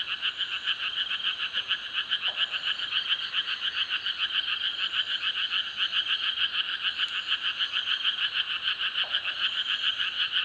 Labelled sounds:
Broad-palmed Frog (Litoria latopalmata)
- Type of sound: advertisement call